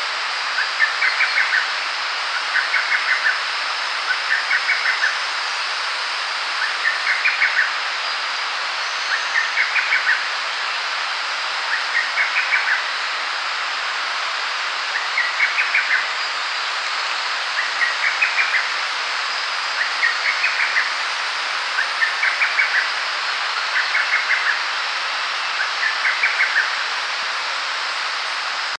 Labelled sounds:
Lesser Cuckoo (Cuculus poliocephalus)
- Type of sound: song